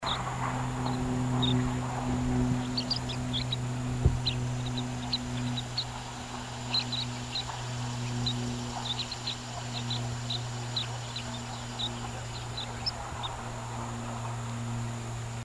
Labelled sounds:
Least Sandpiper (Calidris minutilla)
- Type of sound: call
- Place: Rankin Bottoms, White Pine, Tennessee, United States
- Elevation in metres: 300
- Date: 2012-09-04 12:30
- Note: Calls from a group of 20 + on a rocky roadbed at the waters edge